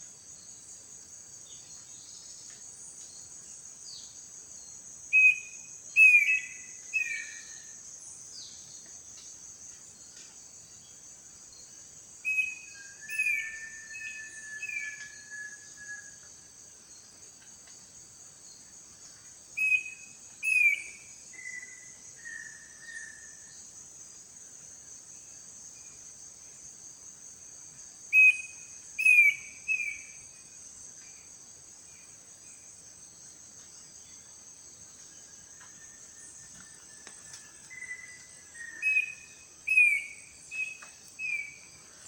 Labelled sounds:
Chestnut-backed Antbird (Poliocrania exsul)
- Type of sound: song